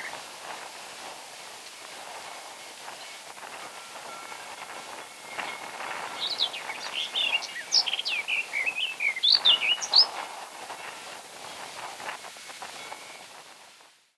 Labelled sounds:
Garden Warbler (Sylvia borin)
- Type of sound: song